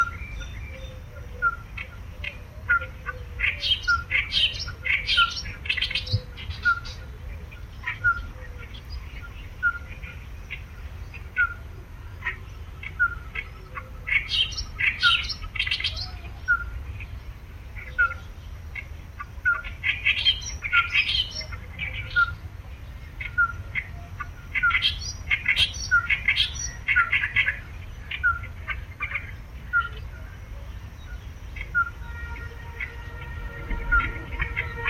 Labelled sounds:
Ruddy-breasted Crake (Zapornia fusca)
- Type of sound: call
- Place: Narkara wetland, Kashmir, India
- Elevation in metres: 1600
- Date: 2021-05-28 07:50